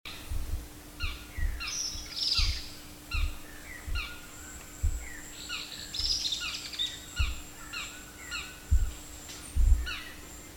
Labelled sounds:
Sulphury Flycatcher (Tyrannopsis sulphurea)
- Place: PNN Chiribiquete, cunaré- Amú, Colombia
- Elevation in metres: 350
- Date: 2001-01-02